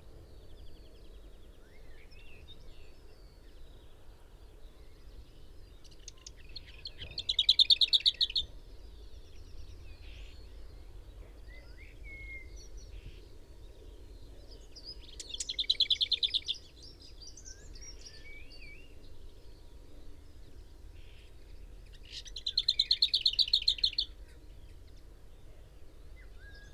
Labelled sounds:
Lesser Whitethroat (Curruca curruca)
- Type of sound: song